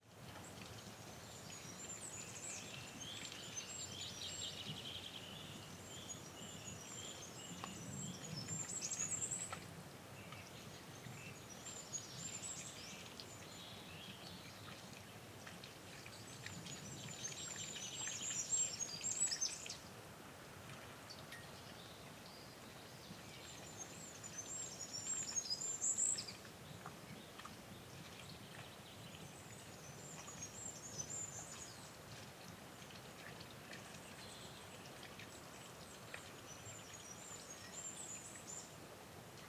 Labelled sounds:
Goldcrest (Regulus regulus)
- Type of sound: song
- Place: Lavey-Morcles, Aigle District, Vaud, Switzerland
- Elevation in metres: 1800
- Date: 2023-07-01 15:00